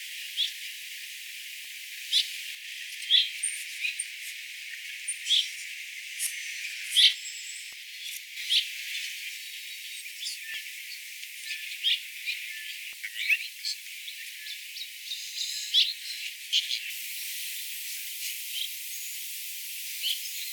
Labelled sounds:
Red-rumped Swallow (Cecropis daurica)
- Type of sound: flight call
- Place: Ngorongoro, Arusha Region, Tanzania
- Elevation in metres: 2400
- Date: 2018-06-09 10:30
- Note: Stop "Point of view" from the top of the crater. Swallows in flight with rufous belly. I think of Red-rumped swallow (Cecropis daurica) Thank you for advises Bernard